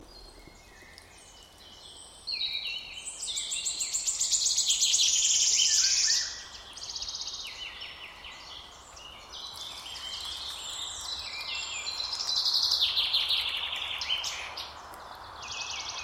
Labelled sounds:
Wood Warbler (Phylloscopus sibilatrix)
- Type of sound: song
- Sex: male
- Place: Vouillé, Vienne, Nouvelle-Aquitaine, France
- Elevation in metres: 140
- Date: 2019-05-01 10:30
- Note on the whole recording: Mixed forest, mainly oaks. Trill-song only. Same bird as XC479466